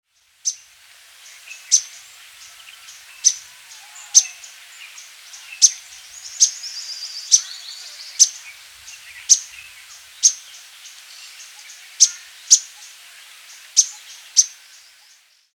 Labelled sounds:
Thick-billed Flowerpecker (Dicaeum agile)
- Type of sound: call
- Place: Mudumulai, India
- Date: 2004-12-19